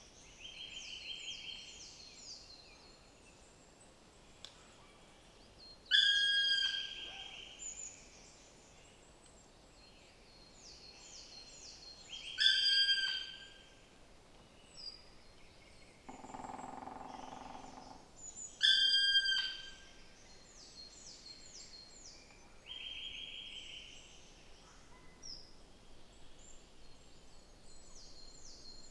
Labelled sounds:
Black Woodpecker (Dryocopus martius)